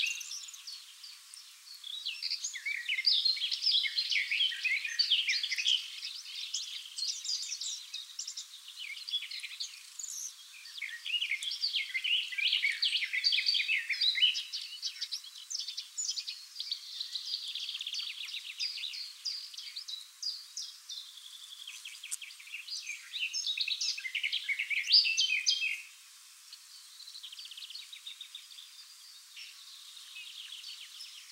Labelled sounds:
Garden Warbler (Sylvia borin)
- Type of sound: song